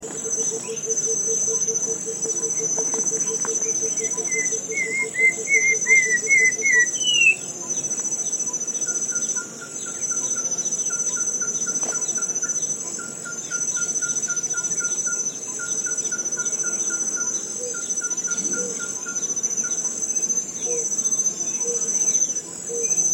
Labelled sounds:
Kemp's Longbill (Macrosphenus kempi)
- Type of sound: song
- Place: Kakum National Park, Ghana
- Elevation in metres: 170
- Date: 2014-02-24 11:00